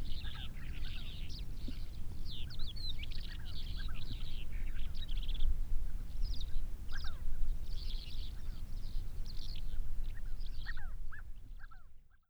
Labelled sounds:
Bimaculated Lark (Melanocorypha bimaculata)
- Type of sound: song